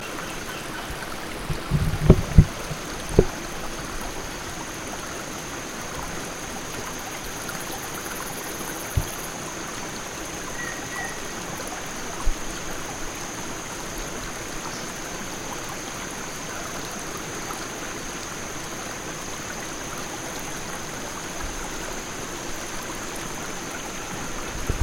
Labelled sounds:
Rufous-breasted Antthrush (Formicarius rufipectus)
- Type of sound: song
- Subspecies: carrikeri
- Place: Reserva Buenaventura (track from Sambo Tambo), Piñas, El Oro, Ecuador
- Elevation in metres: 1100
- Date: 2020-02-11 09:57